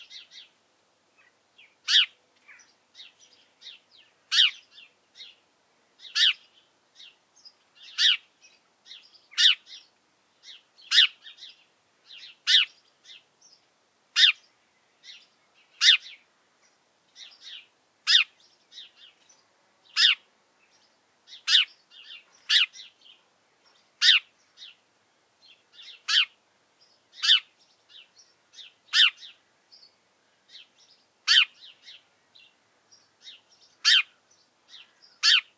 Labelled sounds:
House Sparrow (Passer domesticus)
- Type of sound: call
- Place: Bernissart, Hainaut, Wallonie, Belgium
- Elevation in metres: 20
- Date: 2019-07-02 08:00